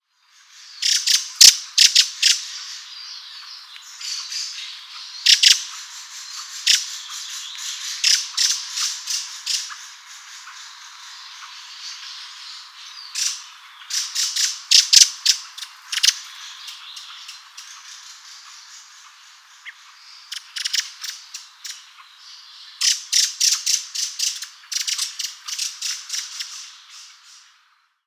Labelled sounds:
Redwing (Turdus iliacus)
- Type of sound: alarm call
- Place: Staupshaugen, Levanger, Nord-Trøndelag, Norway
- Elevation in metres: 20
- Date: 2015-06-14 07:00
- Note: alarming near nest